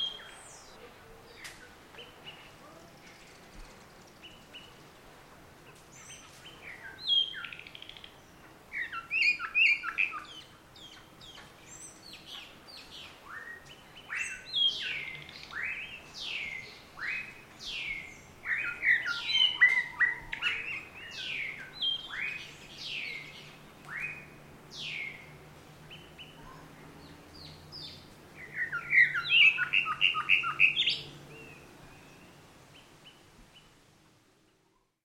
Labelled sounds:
Blue-and-white Mockingbird (Melanotis hypoleucus)
- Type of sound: song